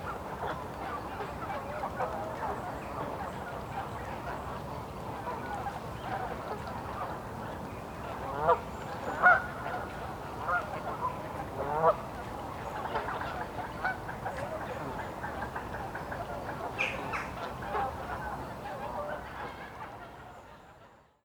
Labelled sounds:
Canada Goose (Branta canadensis)
- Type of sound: call